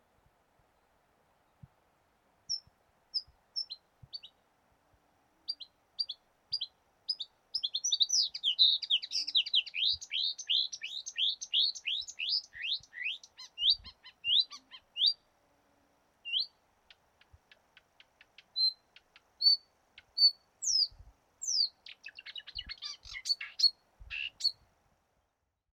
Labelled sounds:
Marsh Warbler (Acrocephalus palustris)